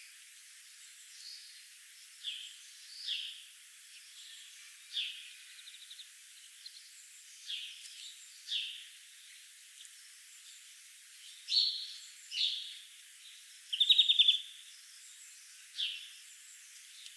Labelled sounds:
European Greenfinch (Chloris chloris)
- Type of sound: song